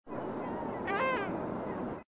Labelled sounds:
Yellow-legged Gull (Larus michahellis)
- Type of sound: call
- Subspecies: atlantis
- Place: Montaña Clara, Lanzarote, Las Palmas, Canary Islands, Spain
- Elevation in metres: 200
- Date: 2020-01-30 07:00